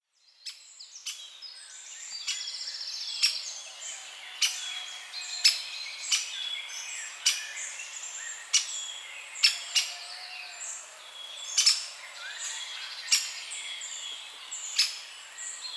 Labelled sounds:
Great Spotted Woodpecker (Dendrocopos major)
- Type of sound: call
- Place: Komlóska, Sárospataki, Borsod-Abaúj-Zemplén, Hungary
- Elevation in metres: 200
- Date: 2014-05-22 05:30